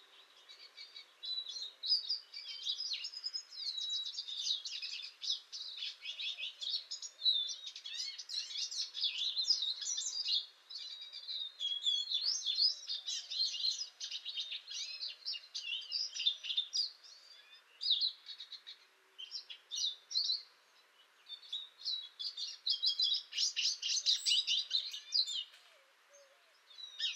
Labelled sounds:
Lesser Goldfinch (Spinus psaltria)
- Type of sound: song